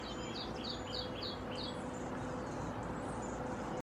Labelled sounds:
Kentucky Warbler (Geothlypis formosa)
- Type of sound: song
- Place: San Francisco Peninsula (near Pacifica), San Mateo County, California, United States
- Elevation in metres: 10
- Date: 2020-05-12 10:00